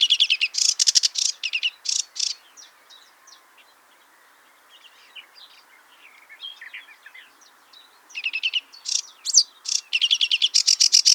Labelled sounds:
Sedge Warbler (Acrocephalus schoenobaenus)
- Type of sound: song